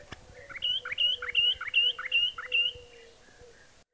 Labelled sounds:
Common Bulbul (Pycnonotus barbatus)
- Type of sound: call
- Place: Douar Derkaoua, Errachidia Province, Meknès-Tafilalet, Morocco
- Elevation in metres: 750
- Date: 2016-04-04 07:00
- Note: ME66. In the top of a palm. I have written on the field couple of Pycnonotus barbatus (female?) but afterwards I'm note sure about... Is it possible Turdoides fulva? Thank you for your help Alain